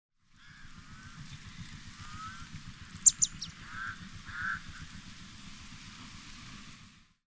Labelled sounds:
Black-backed Cisticola (Cisticola eximius)